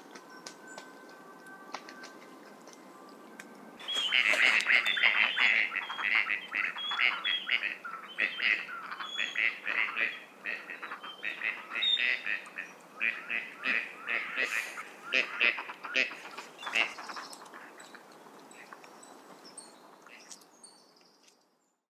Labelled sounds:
Gadwall (Mareca strepera)